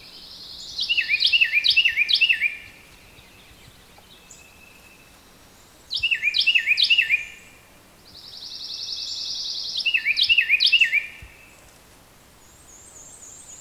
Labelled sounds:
Carolina Wren (Thryothorus ludovicianus)
- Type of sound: song